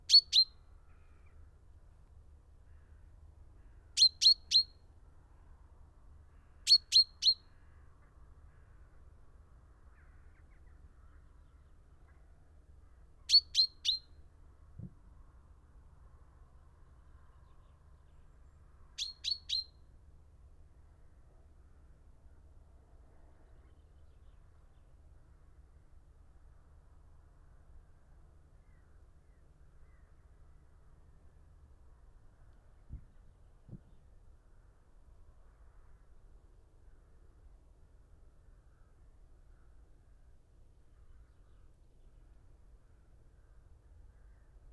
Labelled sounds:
Common Chaffinch (Fringilla coelebs)
- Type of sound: call
- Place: Ryedale District (near Helperthorpe), North Yorkshire, England, United Kingdom
- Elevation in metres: 80
- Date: 2018-02-06 07:44